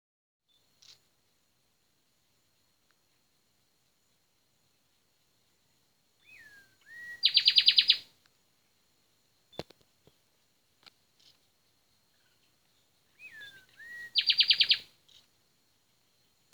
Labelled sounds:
Coraya Wren (Pheugopedius coraya)
- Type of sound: song
- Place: Puerto Leguízamo, Puerto Leguízamo, Putumayo, Colombia
- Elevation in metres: 190
- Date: 2016-11-17 07:30
- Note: La vegetación era poca con muchos matorrales alrededor de unos arboles de nacedero. Primero se escuchó, se grabo y luego se uso el mismo canto para llamar al ave. Se logro observar y fotografiar al ave, esta sobrevoló alrededor de nosotros e interpreto diferentes cantos y se poso en una parca seca lo que permitió la clara identificación La grabación fue grabada con un móvil samsung y luego fue convertida en formato M4A a mp3 por conversor online